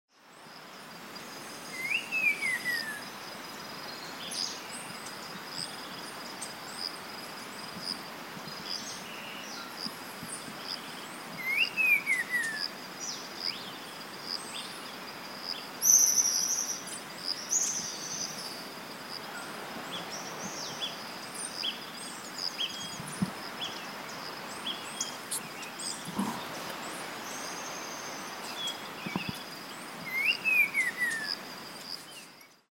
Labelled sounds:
Slate-colored Grosbeak (Saltator grossus)
- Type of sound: song
- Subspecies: grossus
- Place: Comunidad Napurak, Yacuambi, Zamora Chinchipe, Ecuador
- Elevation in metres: 950
- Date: 2014-06-26 09:30